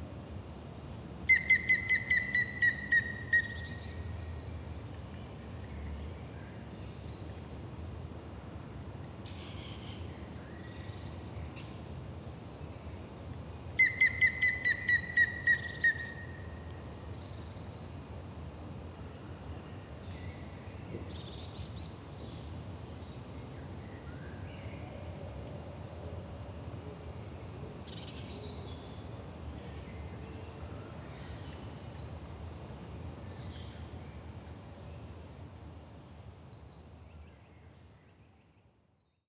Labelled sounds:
Grey-headed Woodpecker (Picus canus)
- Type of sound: song